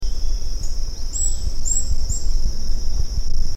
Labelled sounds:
Rufous-breasted Piculet (Picumnus rufiventris)
- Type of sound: song
- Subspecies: rufiventris
- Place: Wildsumaco, 5km NW Guagua Sumaco, Napo, Ecuador
- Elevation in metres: 1300
- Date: 2008-05-23 17:00